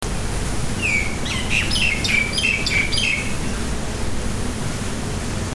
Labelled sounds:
Common Myna (Acridotheres tristis)
- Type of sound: Song
- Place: Nai Yang Beach National Park, Thailand
- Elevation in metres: 0
- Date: 2011-04-28